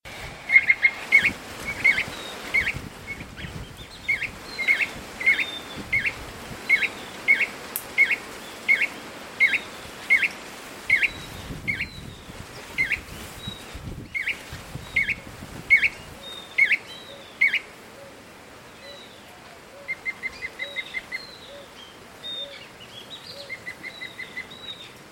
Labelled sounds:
Northern White-fringed Antwren (Formicivora intermedia)
- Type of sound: call, song
- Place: Los Llanos, Apure, Venezuela
- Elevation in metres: 90
- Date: 2003-03-12 00:00